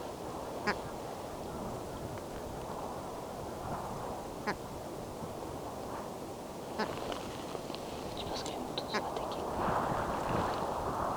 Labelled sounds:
Great Skua (Stercorarius skua)
- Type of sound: alarm call, call, flight call, song
- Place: Eastern Region, Iceland
- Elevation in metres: 10
- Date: 2018-08-02 20:00